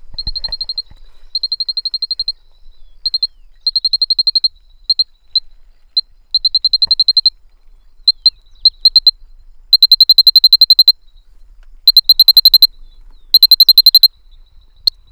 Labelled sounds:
Pseudopaludicola canga
- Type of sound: advertisement call
- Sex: male
- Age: adult
- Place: Canaã dos Carajás, State of Pará, Brazil
- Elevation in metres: 700
- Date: 2024-02-19 17:46